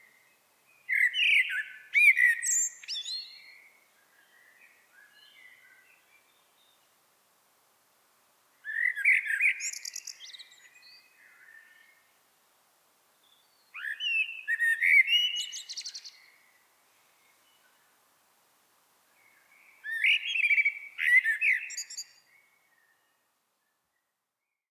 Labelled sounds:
Common Blackbird (Turdus merula)
- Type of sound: dawn song